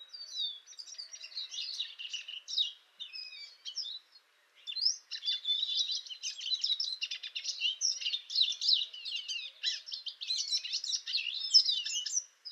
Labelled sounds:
Lesser Goldfinch (Spinus psaltria)
- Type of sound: song